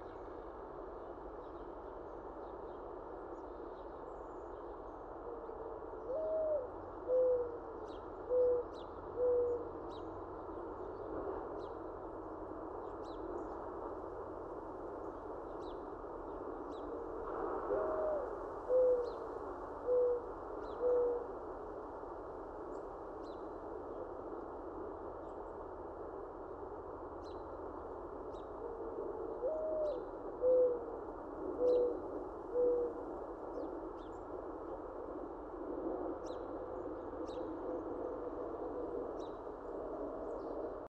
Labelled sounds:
Mourning Dove (Zenaida macroura)
- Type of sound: song